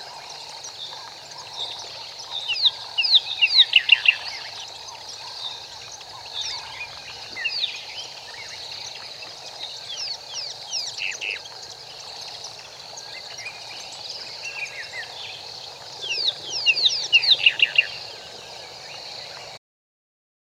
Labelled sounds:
Rattling Cisticola (Cisticola chiniana)
- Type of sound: call